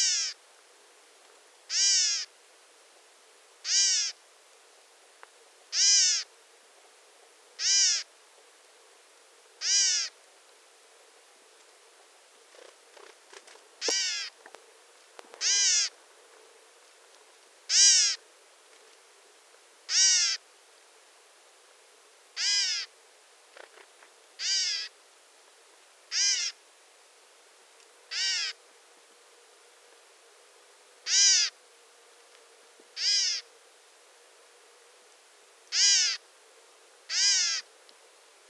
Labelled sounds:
Black-capped Gnatcatcher (Polioptila nigriceps)
- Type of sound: call